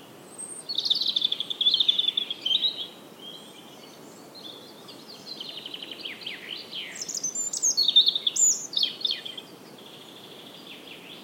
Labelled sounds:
European Robin (Erithacus rubecula)
- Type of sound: song